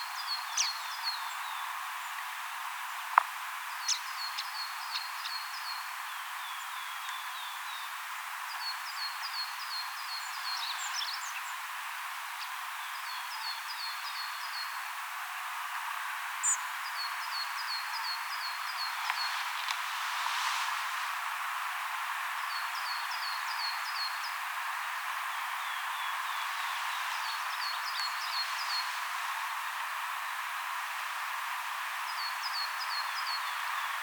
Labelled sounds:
Coal Tit (Periparus ater)
- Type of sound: song